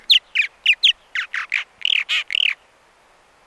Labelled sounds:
Purple Martin (Progne subis)
- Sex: male
- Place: 3 km south of Fishing Lake, SK, Canada
- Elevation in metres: 550
- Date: 2015-06-10 17:46
- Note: Recorded using a Sennheiser ME64 /K6 mic and a Olympus LS-14 recorder. Modifications: HPF 1000 @ 6dB PUMA was atop a light post in yard. Microphone was approximately 5 meters away from bird during recording. Same individual as XC278199 & XC278201